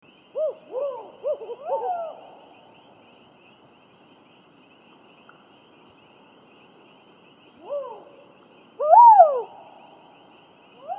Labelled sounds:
African Wood Owl (Strix woodfordii)
- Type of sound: call, song, at least 4 birds present
- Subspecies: woodfordii
- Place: Ebb & Flo area, Wilderness National Park, South Cape DC, Western Cape, South Africa
- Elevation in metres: 20
- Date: 2019-11-15 20:31